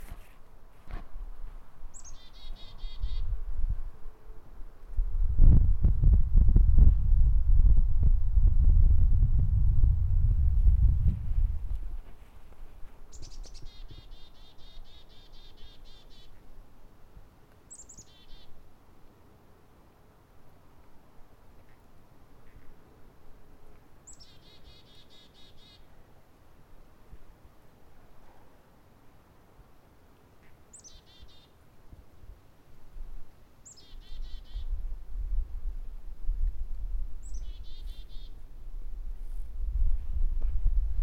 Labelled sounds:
Black-capped Chickadee (Poecile atricapillus)
- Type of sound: call
- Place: Massachusetts (near Easton), Bristol County, Massachusetts, United States
- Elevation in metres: 70
- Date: 2017-01-07 10:30
- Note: Recorded using Olympus LS-P2 with internal mics